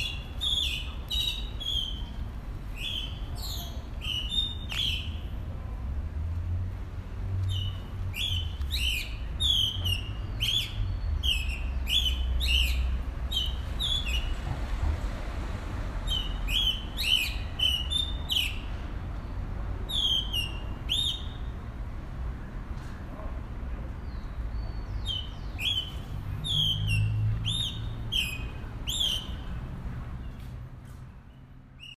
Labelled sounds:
Austral Thrush (Turdus falcklandii)
- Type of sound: song